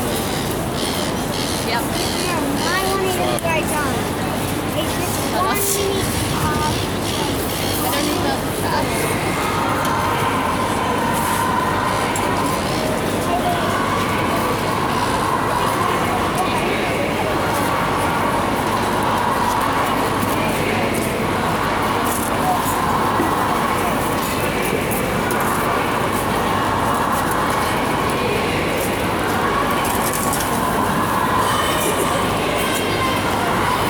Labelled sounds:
Silver Gull (Chroicocephalus novaehollandiae)
- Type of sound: call